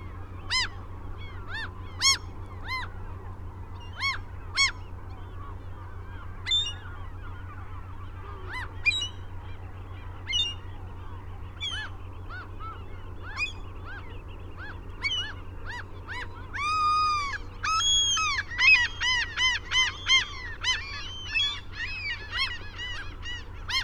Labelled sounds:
Common Gull (Larus canus)